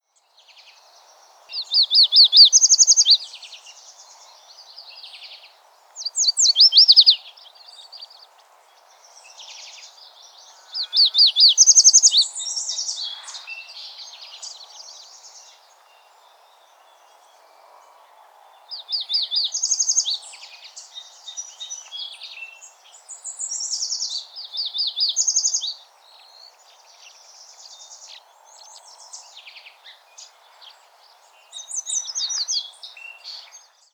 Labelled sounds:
American Yellow Warbler (Setophaga aestiva)
- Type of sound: song
- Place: Oso Flaco Lake, Nipomo, California, United States
- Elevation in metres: 0
- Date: 2013-04-14 9:20